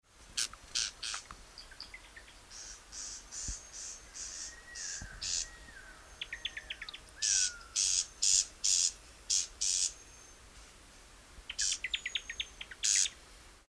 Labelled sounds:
Common Newtonia (Newtonia brunneicauda)
- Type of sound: call
- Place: Ankarafantsika National Park, Mahajanga Province, Madagascar
- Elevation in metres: 180
- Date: 2019-08-17